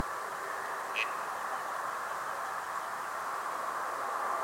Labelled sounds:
Gadwall (Mareca strepera)
- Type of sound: nocturnal flight call
- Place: Maarn, Utrechtse Heuvelrug, Utrecht, Netherlands
- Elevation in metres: 10
- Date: 2019-09-06 01:00